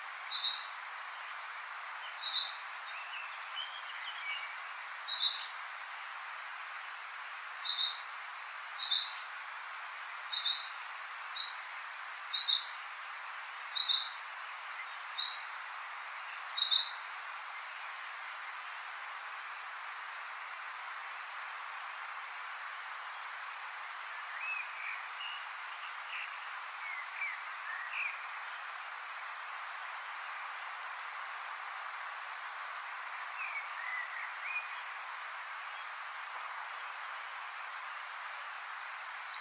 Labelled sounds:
Common Chaffinch (Fringilla coelebs)
- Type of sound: call